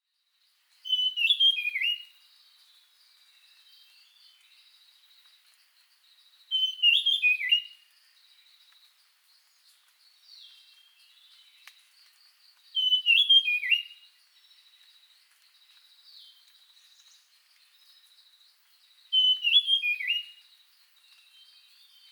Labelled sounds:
Rufous-throated Fulvetta (Schoeniparus rufogularis)
- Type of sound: song
- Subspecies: major
- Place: Tad Leuk, Phou Khao Khouay, Bolikhamsai, Laos
- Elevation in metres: 260
- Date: 2023-09-04 06:45
- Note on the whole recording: In response to playback of its own song